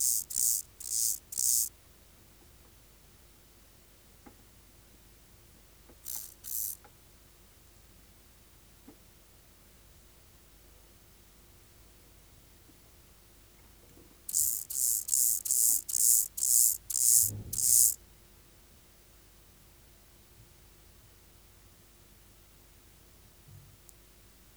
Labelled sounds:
Mottled Grasshopper (Myrmeleotettix maculatus)
- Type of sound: calling song